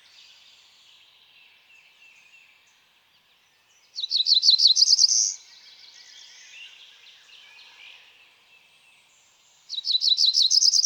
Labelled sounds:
Cerulean Warbler (Setophaga cerulea)